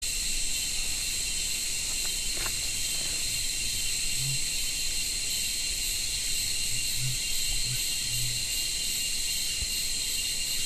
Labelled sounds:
Blue-billed Curassow (Crax alberti)
- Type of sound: song
- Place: El Paujil ProAves Reserve, Santander, Colombia
- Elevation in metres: 190
- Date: 2013-01-29 08:00
- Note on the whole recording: Very faint low booming